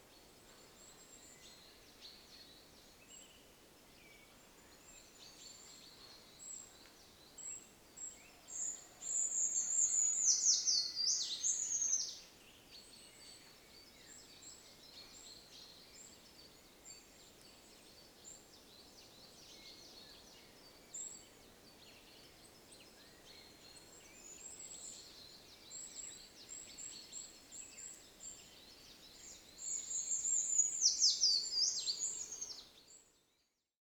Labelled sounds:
Eurasian Treecreeper (Certhia familiaris)
- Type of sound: song